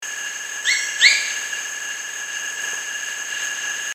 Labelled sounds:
Guianan Red Cotinga (Phoenicircus carnifex)
- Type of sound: call
- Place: Guyana Trail, Bolívar, Venezuela
- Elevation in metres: 170
- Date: 2009-03-25